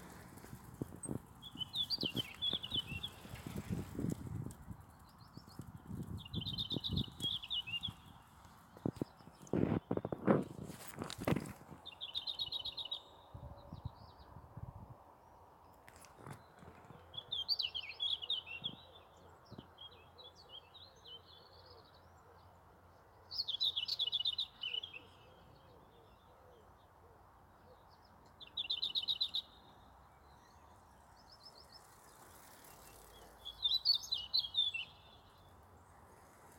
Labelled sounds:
Common Whitethroat (Curruca communis)
- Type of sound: song